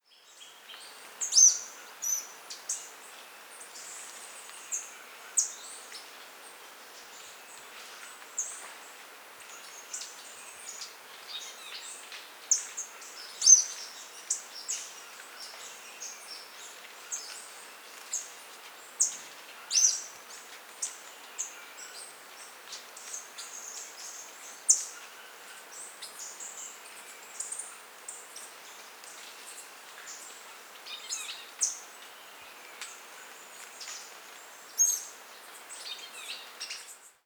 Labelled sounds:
Rufous-breasted Flycatcher (Leptopogon rufipectus)
- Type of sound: call
- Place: Cabañas San Isidro, Cosanga, Napo, Ecuador
- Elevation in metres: 2100
- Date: 2015-02-26 11:30
- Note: Typical call can be heard 4 times during this recording (for instance at 00:34). Sennheiser ME66 +FEL 3.5 MX + Sony M10